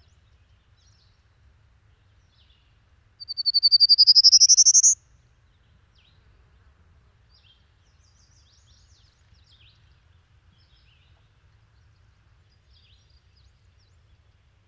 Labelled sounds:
Prairie Warbler (Setophaga discolor)
- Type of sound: song